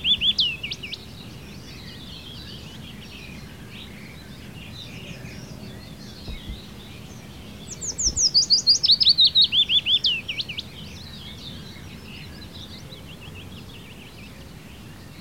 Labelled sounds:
Willow Warbler (Phylloscopus trochilus)
- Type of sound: song